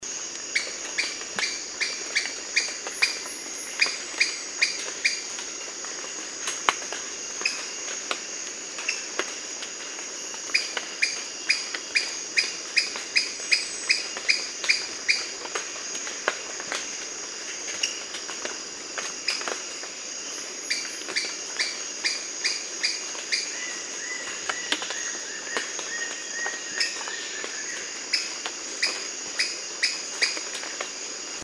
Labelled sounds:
Helmeted Pygmy Tyrant (Lophotriccus galeatus)
- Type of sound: call
- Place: São Gabriel da Cachoeira, Amazonas, Brazil
- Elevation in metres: 70
- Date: 2004-08-07 07:23